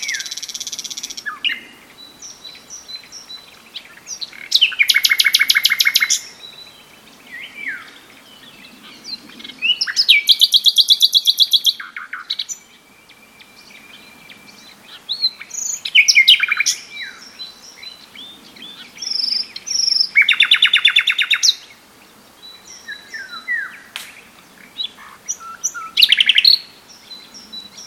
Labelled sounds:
Common Nightingale (Luscinia megarhynchos)
- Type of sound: song